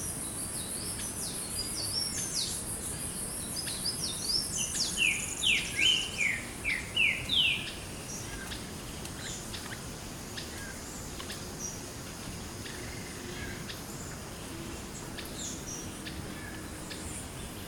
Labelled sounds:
Green-winged Saltator (Saltator similis)